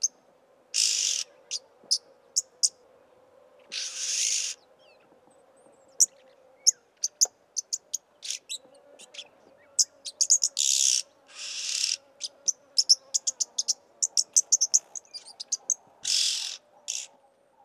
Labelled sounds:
Red-billed Oxpecker (Buphagus erythrorynchus)
- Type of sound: call